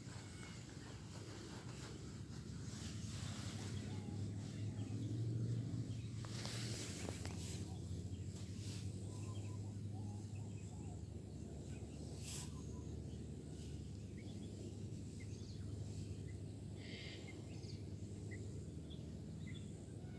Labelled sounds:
Sulphur-crested Cockatoo (Cacatua galerita)
- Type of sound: call